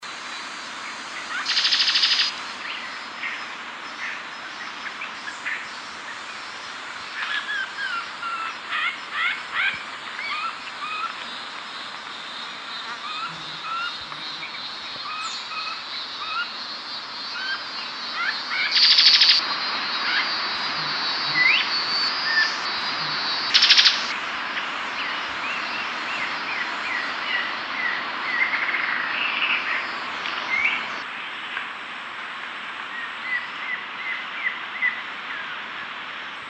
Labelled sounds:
Cinereous Antshrike (Thamnomanes caesius)
- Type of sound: alarm call, call
- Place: Estação Ecológica de Murici, Murici, Alagoas, Brazil
- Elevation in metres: 580
- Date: 2002-10-10 12:15
- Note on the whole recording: DCB 428-12